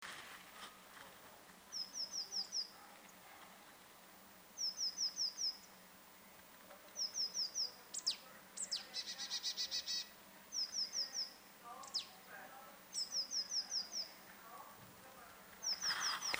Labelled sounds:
Eurasian Blue Tit (Cyanistes caeruleus)
- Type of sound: song
- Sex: male
- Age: adult
- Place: Olsztyn, Olsztyn County, Warmian-Masurian Voivodeship, Poland
- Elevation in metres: 128
- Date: 2024-03-19 17:00
- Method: in the hand
- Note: The bird was singing in the garden with two feeders